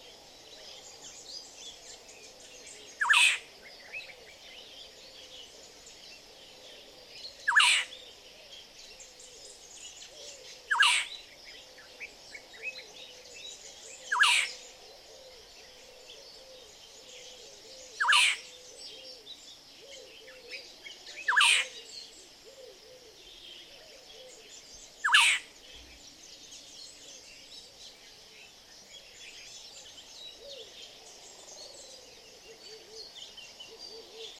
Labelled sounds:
Black-headed Gonolek (Laniarius erythrogaster)